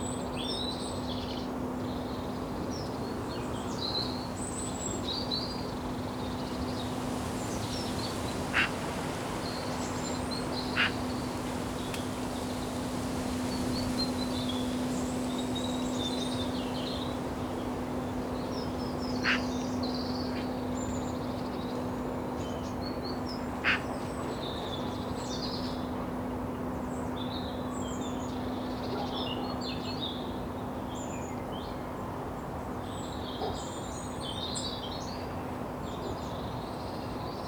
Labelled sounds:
Eurasian Magpie (Pica pica)
- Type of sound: call